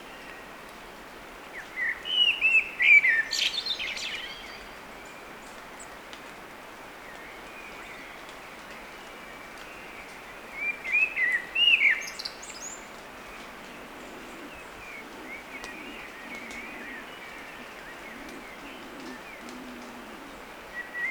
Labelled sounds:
Common Blackbird (Turdus merula)
- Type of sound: song